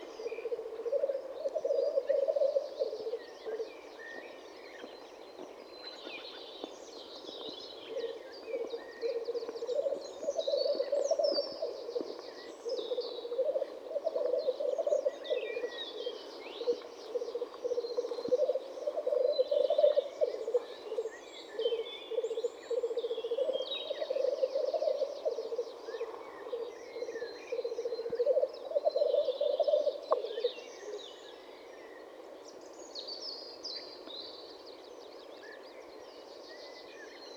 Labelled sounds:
Black Grouse (Lyrurus tetrix)
- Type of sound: song
- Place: Parc naturel régional du Vercors (near Lans-en-Vercors), Isere, Auvergne-Rhône-Alpes, France
- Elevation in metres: 1700
- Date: 2022-05-26 07:00